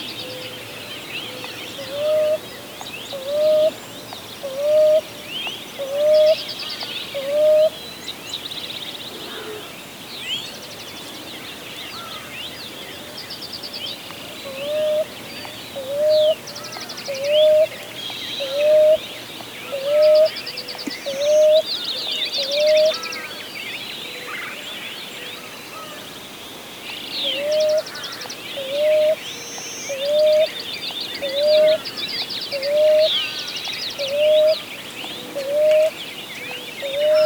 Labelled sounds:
Common Ground Dove (Columbina passerina)
- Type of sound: song
- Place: Kissimmee Prairie State Preserve, Okeechobee County, Florida, United States
- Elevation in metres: 20
- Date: 2018-04-27 16:30
- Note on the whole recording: Bird singing from ground in a in palmetto/grass prairie